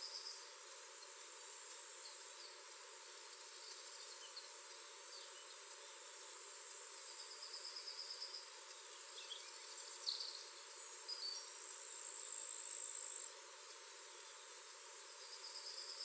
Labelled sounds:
European Robin (Erithacus rubecula)
- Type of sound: song